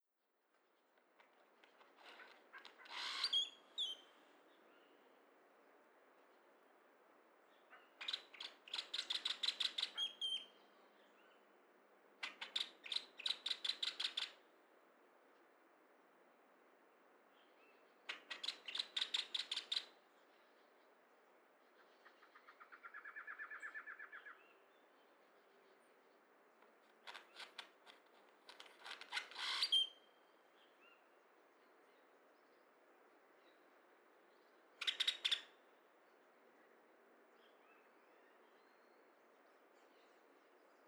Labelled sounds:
Great-tailed Grackle (Quiscalus mexicanus)
- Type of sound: song
- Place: Santa Ana, Provincia de San José (United World College Costa Rica), Costa Rica
- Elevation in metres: 900
- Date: 2016-10-10 14:00
- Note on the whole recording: Adult male calling from the top of a Cojoba tree, at the beginning of a light rain storm. Clip was edited for quality using Audacity 2.1.2. (High-pass @ 350kHz, Norm. to -24dB, Noise Reduction) Longer, unedited .wav file available upon request